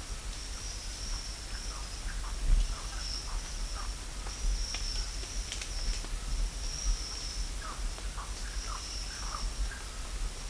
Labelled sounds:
Manu Antbird (Cercomacra manu)
- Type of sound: song